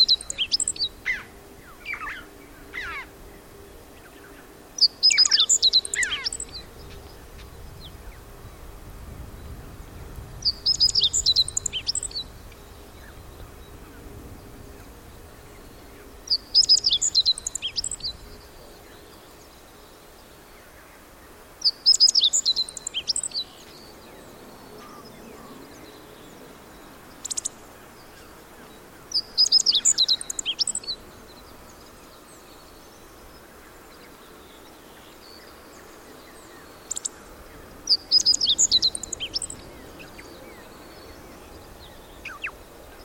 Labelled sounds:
Meadow Bunting (Emberiza cioides)
- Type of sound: song